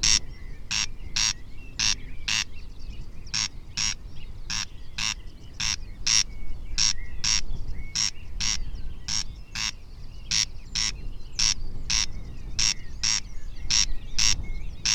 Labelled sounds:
Corn Crake (Crex crex)
- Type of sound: song